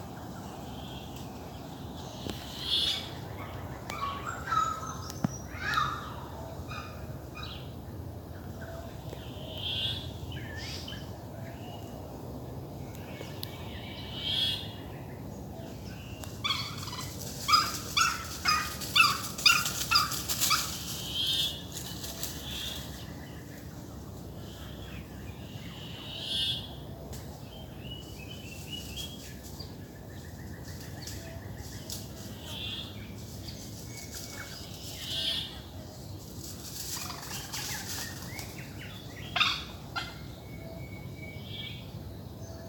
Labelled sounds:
Orange-footed Scrubfowl (Megapodius reinwardt)
- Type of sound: call, duet
- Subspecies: tumulus
- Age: adult
- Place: Moth Block (Casuarina Coastal Reserve Land Care Group) (near Tiwi), Darwin Municipality, Northern Territory, Australia
- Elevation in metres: 10
- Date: 2021-08-13 07:39
- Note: aggressive territorial vocalisations; you can hear the sound of their footsteps in the leaf litter as they chase one another